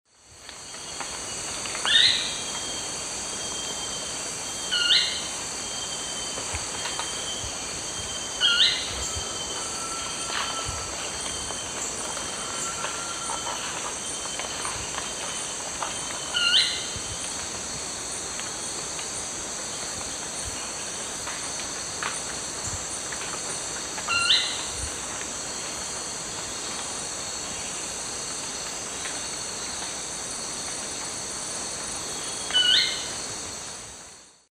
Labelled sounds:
Brownish Twistwing (Cnipodectes subbrunneus)
- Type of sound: song
- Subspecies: minor
- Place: Orellana: 'Tiputini Biodiversity Station', Ecuador
- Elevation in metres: 235